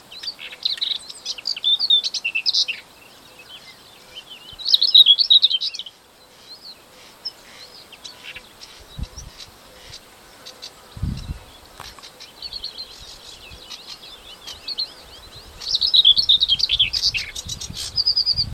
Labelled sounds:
Common Whitethroat (Curruca communis)
- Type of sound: song